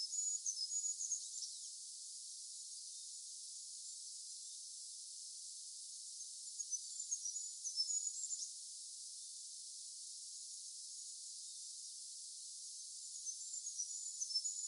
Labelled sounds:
Goldcrest (Regulus regulus)
- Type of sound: song